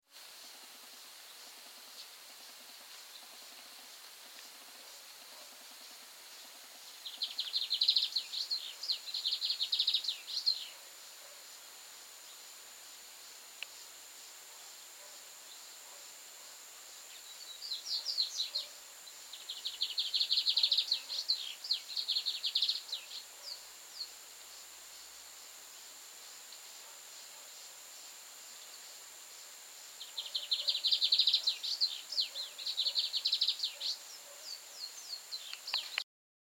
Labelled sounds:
Lined Seedeater (Sporophila lineola)
- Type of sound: song
- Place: Belo Oriente, Minas Gerais, Brazil
- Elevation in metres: 260
- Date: 2014-01-14 17:00